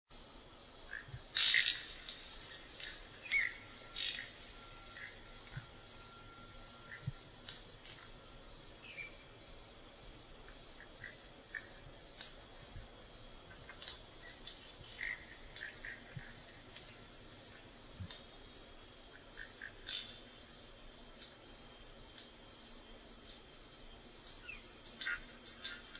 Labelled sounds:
White-bearded Manakin (Manacus manacus)
- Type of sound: call
- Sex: male
- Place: Benevides, Pará, Brazil
- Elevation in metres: 30
- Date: 2002-08-11 14:00
- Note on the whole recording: Calls and mechanical sounds of male manakins (3 males were visible) displaying at a lek site. Secondary forest in sandy soil, near a road